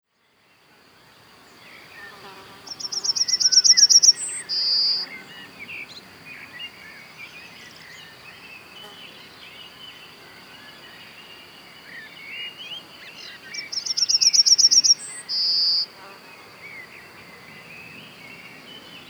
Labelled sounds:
Yellowhammer (Emberiza citrinella)
- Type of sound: song
- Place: Naturpark Stromberg-Heuchelberg, Baden-Württemberg, Germany
- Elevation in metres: 300
- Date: 2015-05-12
- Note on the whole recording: Perched on top of tree. Close to hedge row, surrounded by fields. Early evening